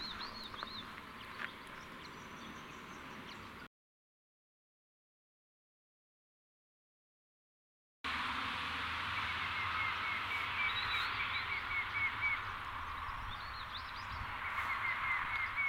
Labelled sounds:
Pallid Cuckoo (Cacomantis pallidus)
- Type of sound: call